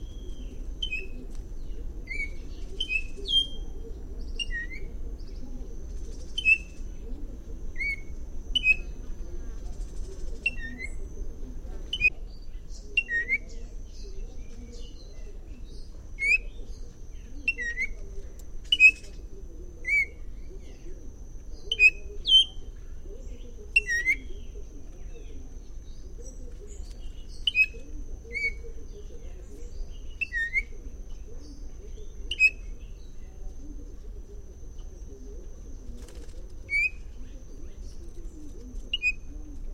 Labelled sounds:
Altamira Oriole (Icterus gularis)
- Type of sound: call